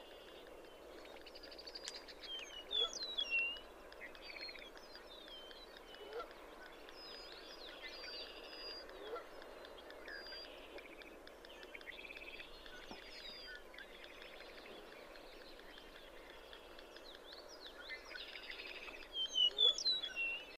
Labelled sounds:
Yellow Rail (Coturnicops noveboracensis)
- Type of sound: song